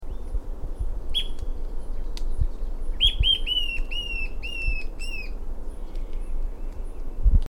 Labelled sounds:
Pale-edged Flycatcher (Myiarchus cephalotes)
- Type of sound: song
- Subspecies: cephalotes
- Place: Cabañas San Isidro, Cosanga, Napo, Ecuador
- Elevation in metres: 2000
- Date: 2007-02-12 7:00